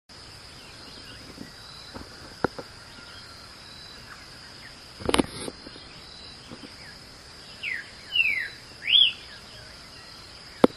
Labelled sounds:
Streaked Saltator (Saltator striatipectus)
- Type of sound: call
- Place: Yumbo, Valle Del Cauca, Colombia
- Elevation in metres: 1300
- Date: 2014-05-20 07:00